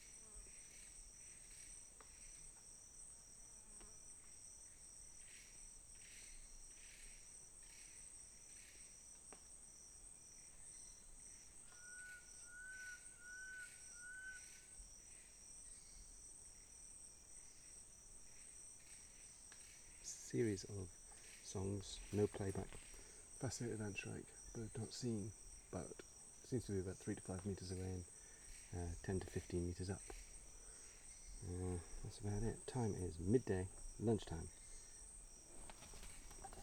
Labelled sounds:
Fasciated Antshrike (Cymbilaimus lineatus)
- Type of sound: song